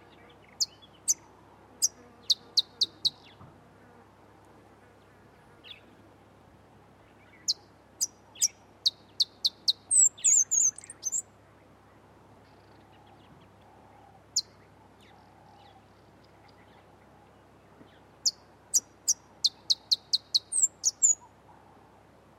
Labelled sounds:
Marico Sunbird (Cinnyris mariquensis)
- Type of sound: song